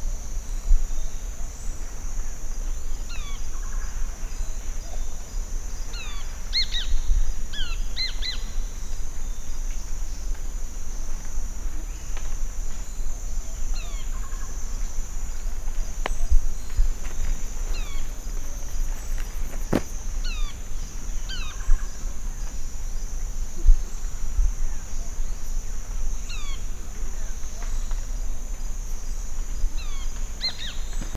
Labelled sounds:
Dusky-chested Flycatcher (Myiozetetes luteiventris)